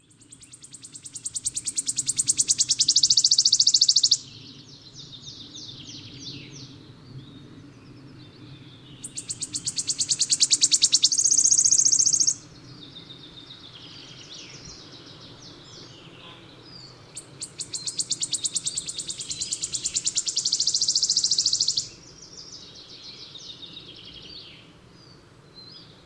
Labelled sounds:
Wood Warbler (Phylloscopus sibilatrix)
- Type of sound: song
- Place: Appuljärvi, Vehmaa, Vakka-Suomi, Finland
- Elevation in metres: 30
- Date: 2011-06-09 07:00